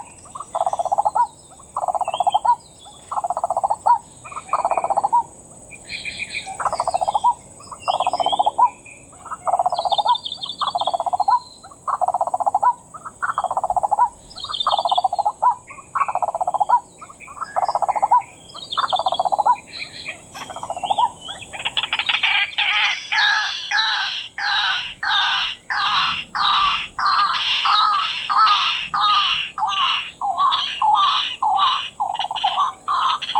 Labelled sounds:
White-breasted Waterhen (Amaurornis phoenicurus)